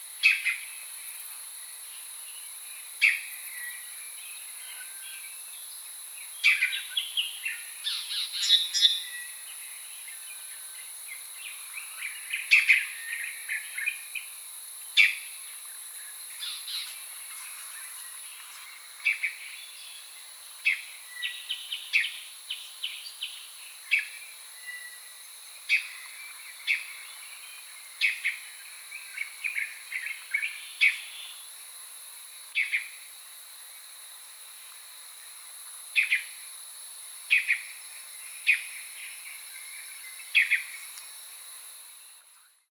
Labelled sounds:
Yellow-streaked Greenbul (Phyllastrephus flavostriatus)
- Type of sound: call